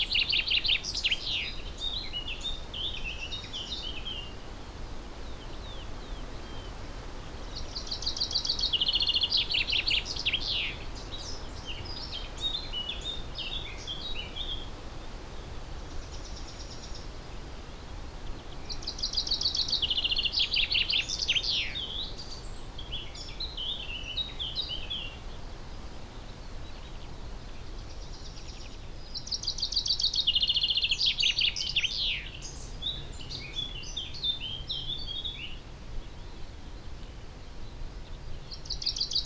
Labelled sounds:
Common Chaffinch (Fringilla coelebs)
- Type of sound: song